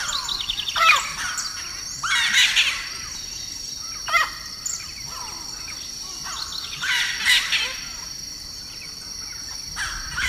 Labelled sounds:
Giant Wood Rail (Aramides ypecaha)